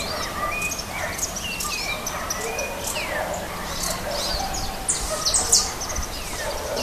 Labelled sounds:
Glittering-bellied Emerald (Chlorostilbon lucidus)
- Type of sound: call
- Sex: male
- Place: Getúlio Vargas, Getúlio Vargas, Rio Grande do Sul, Brazil
- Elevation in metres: 700
- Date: 2014-09-27 12:57
- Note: Há outras aves cantando, mas ainda pode-se ouvir o som. There are other birds singing, but it is still possible to hear the sound